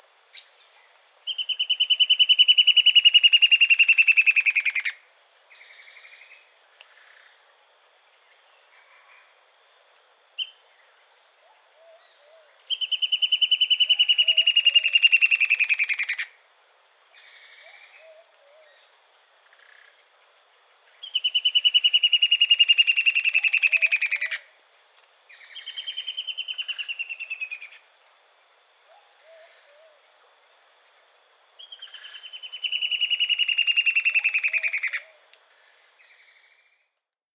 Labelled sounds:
White-browed Antbird (Myrmoborus leucophrys)
- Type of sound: song
- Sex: male
- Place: Reserva Natural Palmarí, Rio Javarí, AM, Brazil
- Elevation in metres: 80
- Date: 2018-10-16 09:30